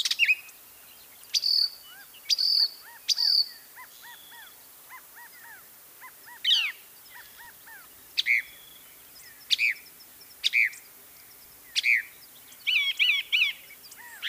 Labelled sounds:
Northern Mockingbird (Mimus polyglottos)